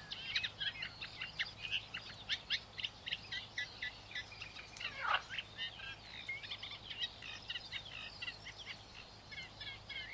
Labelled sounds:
Eurasian Reed Warbler (Acrocephalus scirpaceus)
- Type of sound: song